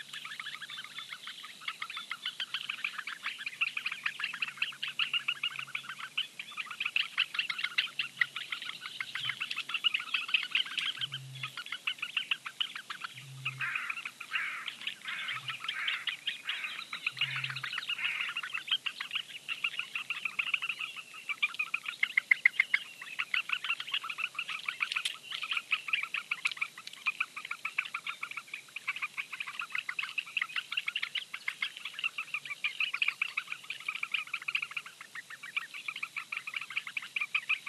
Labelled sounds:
Eurasian Bittern (Botaurus stellaris)
- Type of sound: begging call, call, song
- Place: Engures ezers, Latvia
- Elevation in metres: 0
- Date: 2017-05-13 21:39